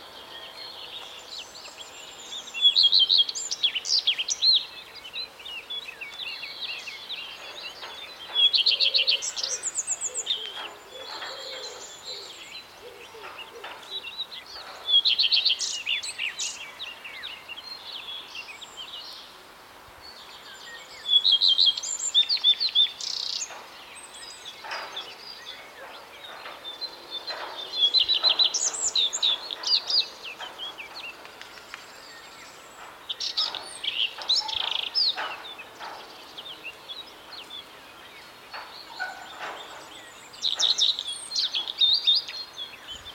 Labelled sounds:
Common Redstart (Phoenicurus phoenicurus)
- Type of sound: song